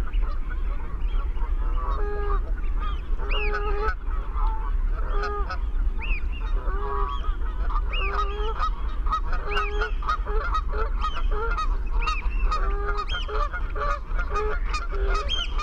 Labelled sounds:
Canada Goose (Branta canadensis)
- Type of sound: call